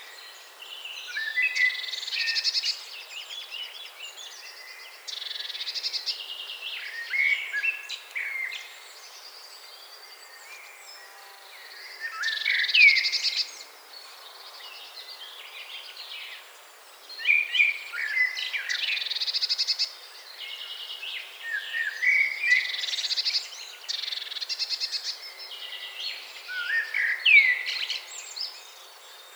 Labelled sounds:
Common Blackbird (Turdus merula)
- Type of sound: song